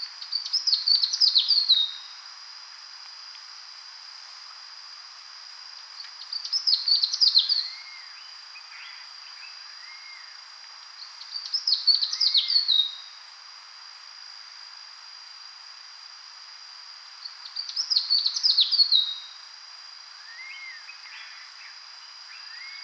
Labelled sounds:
Green Crombec (Sylvietta virens)
- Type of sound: song